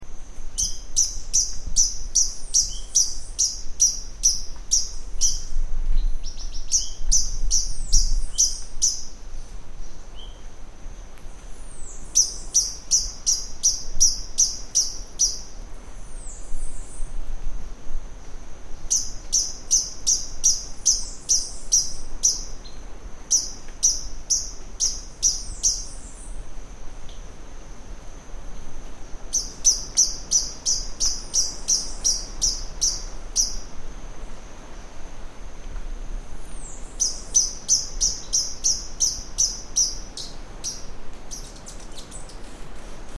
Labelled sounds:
Brown Violetear (Colibri delphinae)
- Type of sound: call
- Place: Altos del Maria, Panama
- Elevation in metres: 800
- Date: 2012-02-12 12:00